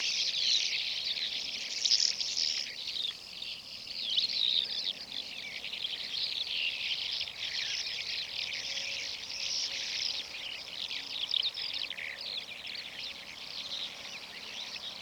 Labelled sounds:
Calandra Lark (Melanocorypha calandra)
- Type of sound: call, flight call, flock of dozen of birds
- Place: Mas Chauvet / ISTRES, France
- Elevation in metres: 30
- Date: 2021-11-21 10:00